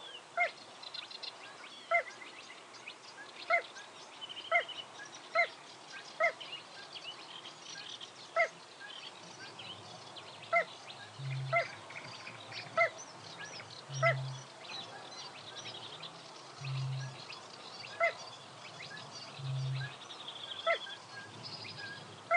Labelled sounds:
Little Crake (Zapornia parva)
- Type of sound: song